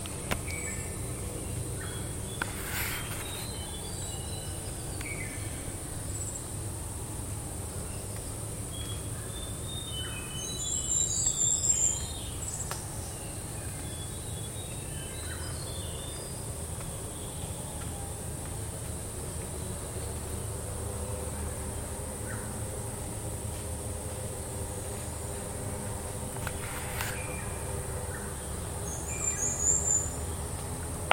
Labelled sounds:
Lesser Shortwing (Brachypteryx leucophris)
- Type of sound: song
- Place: Bali Botannical Gardens, Indonesia
- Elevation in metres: 1300
- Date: 2010-09-10 07:30